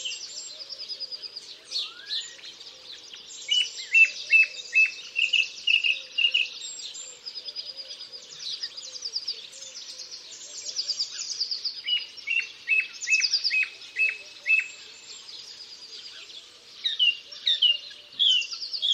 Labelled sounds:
Song Thrush (Turdus philomelos)
- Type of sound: song